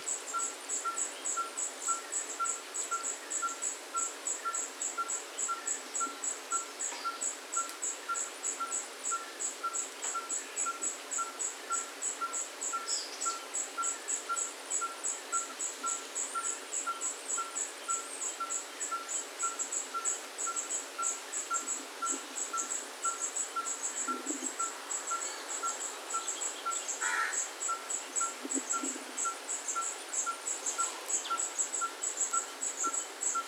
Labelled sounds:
Red-fronted Tinkerbird (Pogoniulus pusillus)
- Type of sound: song
- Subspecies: affinis
- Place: Maweni House, Kilifi, Kilifi County, Kenya
- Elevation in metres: 10
- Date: 2023-04-08 08:07